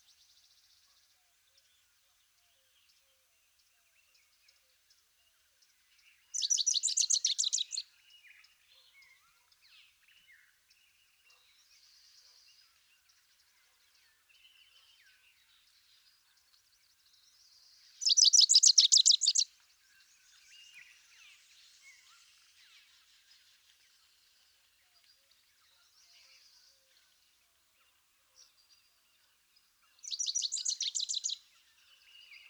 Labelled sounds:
Rufous-crowned Sparrow (Aimophila ruficeps)
- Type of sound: song